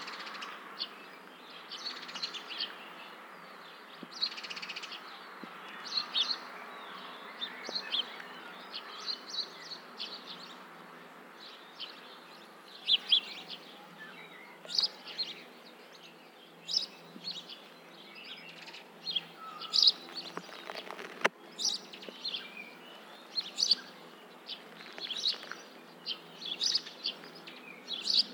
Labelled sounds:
House Sparrow (Passer domesticus)
- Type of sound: song